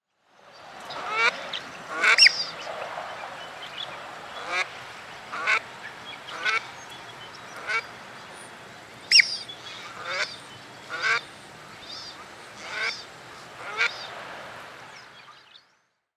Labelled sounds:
Grey Teal (Anas gracilis)
- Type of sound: call, song
- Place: Bowral, New South Wales, Australia
- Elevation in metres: 700
- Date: 2015-10-09 11:00